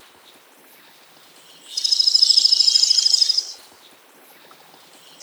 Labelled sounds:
Dark-eyed Junco (Junco hyemalis)
- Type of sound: song
- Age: adult
- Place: Thornton Creek Ravine, Seattle, King County, Washington, United States
- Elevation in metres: 60
- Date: 2020-04-19 06:31
- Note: Bird unseen in deciduous trees in a wooded ravine